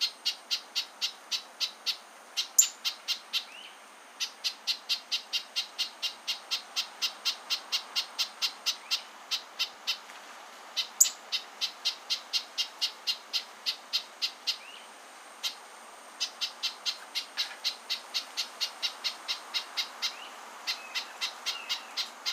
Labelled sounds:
White-eyed Vireo (Vireo griseus)
- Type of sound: alarm call